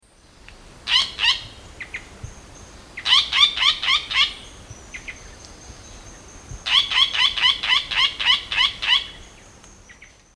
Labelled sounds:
Pale-bellied Tyrant-Manakin (Neopelma pallescens)
- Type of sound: song
- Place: Mata de São João, Bahia., Brazil
- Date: 2010-05-24 8:54